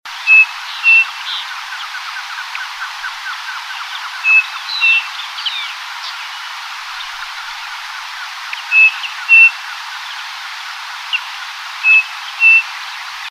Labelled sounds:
Striped Cuckoo (Tapera naevia)
- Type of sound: song
- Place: Trairi, Trairi, Ceara, Brazil
- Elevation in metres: 70
- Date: 2012-12-18 05:30